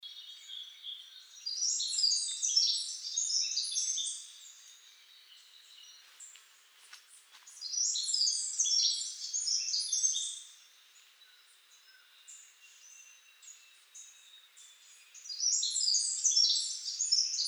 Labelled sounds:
Rufous-browed Wren (Troglodytes rufociliatus)
- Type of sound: song
- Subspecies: rehni
- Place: Campamento El Triunfo, Chiapas, Mexico
- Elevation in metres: 2000
- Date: 2015-03-25 09:33
- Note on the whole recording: different individual from that recorded at 9:25 a.m